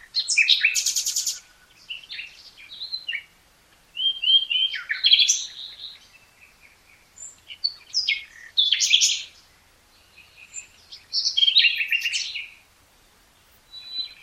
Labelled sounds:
Common Nightingale (Luscinia megarhynchos)
- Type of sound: song